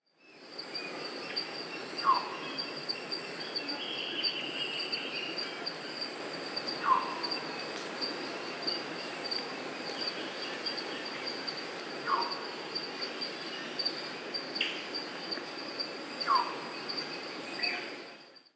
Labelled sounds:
Trumpet Manucode (Phonygammus keraudrenii)
- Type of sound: song
- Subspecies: gouldii
- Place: Old Coen Track, Iron Range National Park, Queensland, Australia
- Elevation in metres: 40
- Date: 2018-09-28 16:30
- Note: Gaps shortened between calls